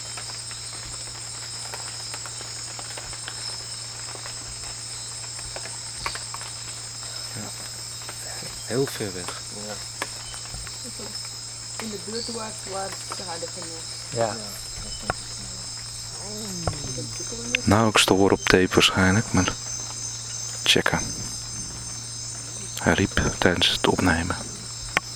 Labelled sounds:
Rufous Potoo (Nyctibius bracteatus)
- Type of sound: song